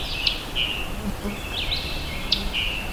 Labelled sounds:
Scarlet Tanager (Piranga olivacea)
- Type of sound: call
- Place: Nada Tunnel, Red River Gorge, Kentucky, United States
- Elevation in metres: 380
- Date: 2018-05-04 8:30